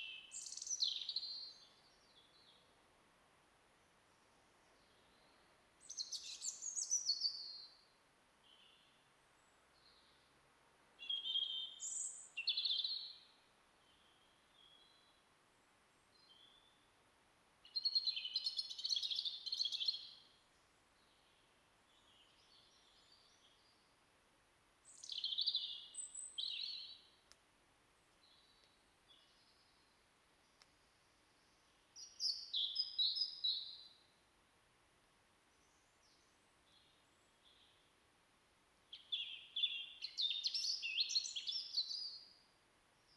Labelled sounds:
European Robin (Erithacus rubecula)
- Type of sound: song